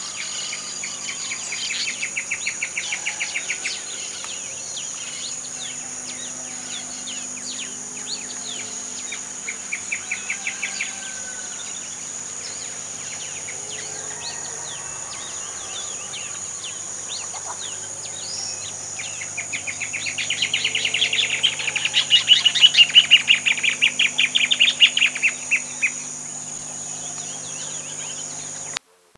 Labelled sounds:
Band-tailed Hornero (Furnarius figulus)